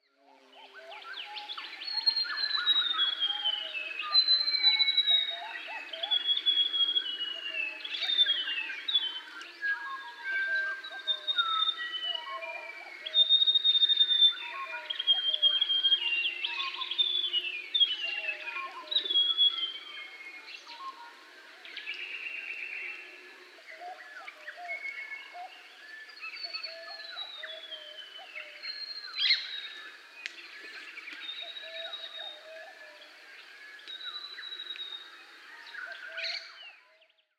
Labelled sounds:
White-throated Gerygone (Gerygone olivacea)
- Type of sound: song
- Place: Artemis Station, Queensland, Australia
- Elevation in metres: 110
- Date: 2018-08-27 08:00
- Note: Long sections removed between each song